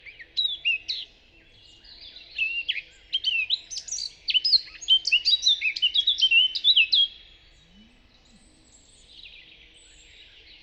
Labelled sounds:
Eurasian Blackcap (Sylvia atricapilla)
- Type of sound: song
- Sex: male
- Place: Veckholms skjutfält, Uppland, Sweden
- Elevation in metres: 40
- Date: 2023-05-19 06:11